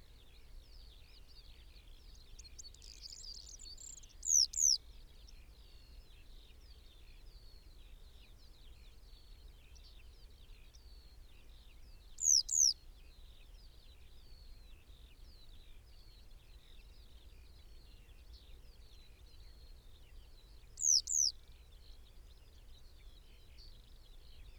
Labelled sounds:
Western Yellow Wagtail (Motacilla flava)